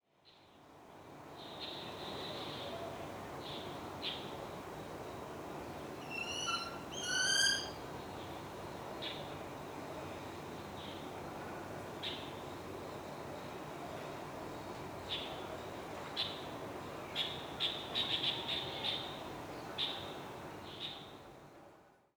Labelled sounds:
Common Kestrel (Falco tinnunculus)
- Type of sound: call, flight call
- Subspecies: interstinctus
- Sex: male
- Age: adult
- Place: Tianlin Community, Shanghai, China
- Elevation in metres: 10
- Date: 2022-10-08 11:59
- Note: urban habitat Kestrel's flight call at 00:05, Light-vented bulbuls were alarming in the background